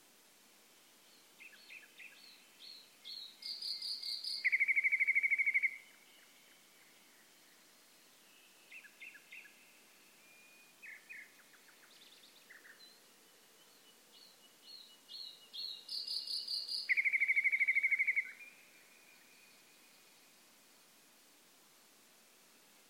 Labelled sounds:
Common Nightingale (Luscinia megarhynchos)
- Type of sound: song